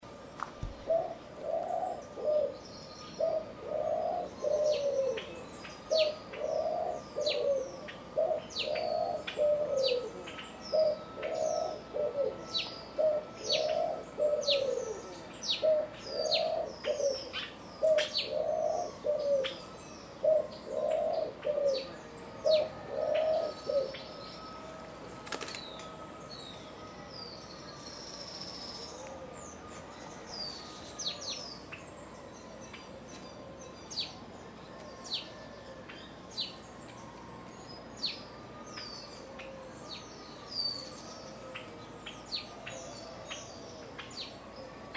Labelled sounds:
African Collared Dove (Streptopelia roseogrisea)
- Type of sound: growl, song, wing sounds
- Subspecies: risoria
- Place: La Parguera, Puerto Rico
- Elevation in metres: 2
- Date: 2010-04-06 06:30
- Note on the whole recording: Song of a bird while on handrail, then flies up onto roof (nearer mic) and growls upon landing, then resumes singing